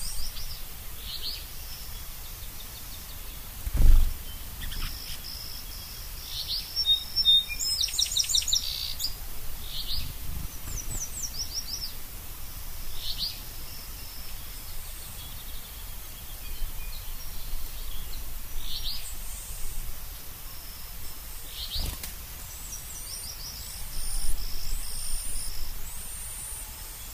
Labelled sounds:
Alder Flycatcher (Empidonax alnorum)
- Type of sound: song